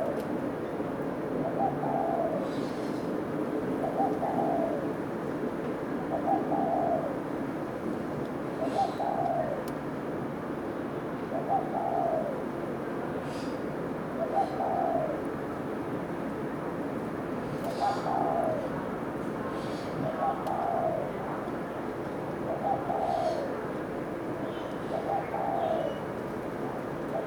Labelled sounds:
Spotted Dove (Spilopelia chinensis)
- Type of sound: song